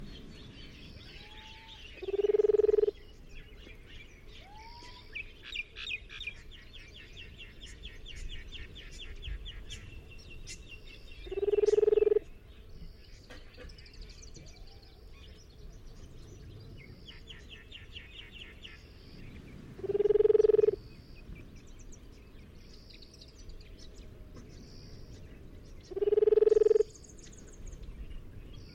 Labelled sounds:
Madagascar Hoopoe (Upupa marginata)
- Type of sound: song
- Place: Anakao area, Madagascar
- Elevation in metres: 0
- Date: 2017-11-28 10:00